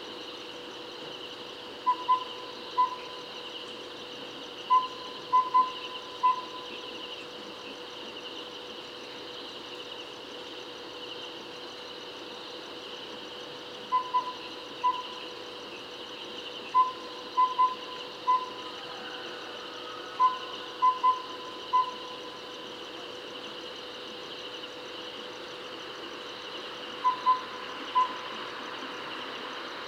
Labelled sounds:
Collared Owlet (Taenioptynx brodiei)
- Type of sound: song